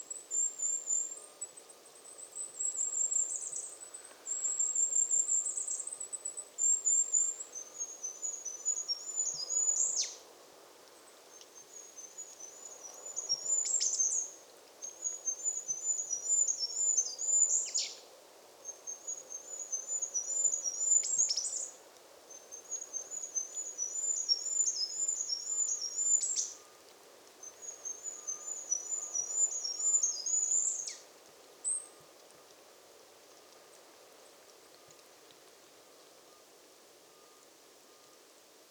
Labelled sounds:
Goldcrest (Regulus regulus)
- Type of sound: alarm call, call, song
- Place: Saint-Pierre, Jura, Bourgogne-Franche-Comté, France
- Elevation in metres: 900
- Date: 2022-03-08 16:30